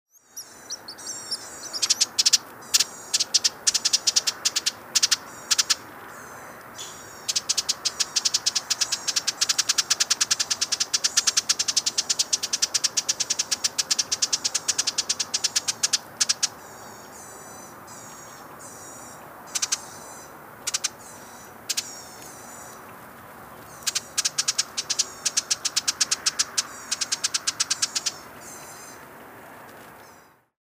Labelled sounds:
Ruby-crowned Kinglet (Corthylio calendula)
- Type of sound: call
- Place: Santa Ana National Wildlife Refuge, Texas, United States
- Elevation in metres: 30
- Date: 2016-12-21 11:08
- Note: agitated with crown exposed